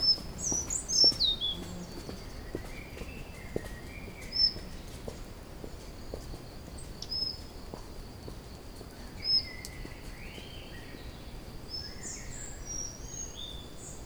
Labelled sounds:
Collared Flycatcher (Ficedula albicollis)